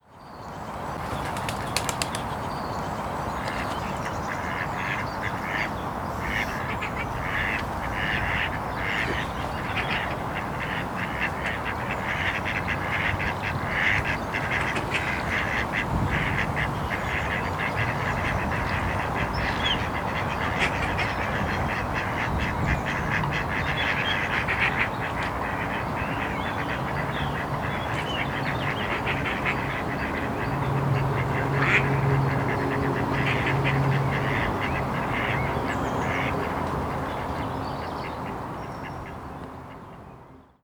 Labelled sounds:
Mallard (Anas platyrhynchos)
- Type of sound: call
- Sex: female, male
- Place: Wyken Slough Park, Coventry, West Midlands, England, United Kingdom
- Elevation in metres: 90
- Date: 2018-04-22 14:28